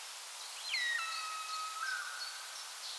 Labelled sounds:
Short-toed Snake Eagle (Circaetus gallicus)
- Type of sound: call
- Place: Béruges, Vienne, Nouvelle-Aquitaine, France
- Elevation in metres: 140
- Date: 2020-03-28 14:30